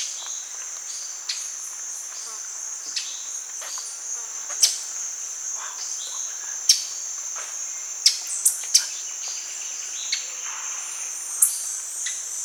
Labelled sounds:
Grey-headed Tanager (Eucometis penicillata)